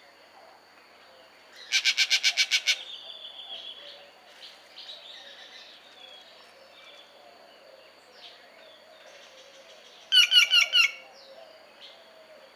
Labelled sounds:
Green Jay (Cyanocorax luxuosus)
- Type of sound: call